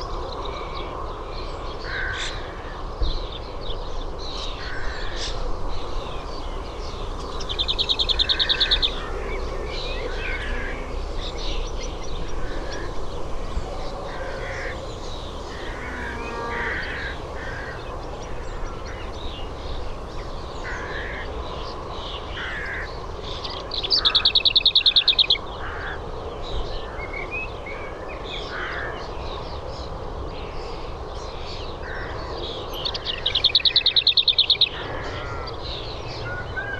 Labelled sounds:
Lesser Whitethroat (Curruca curruca)
- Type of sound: song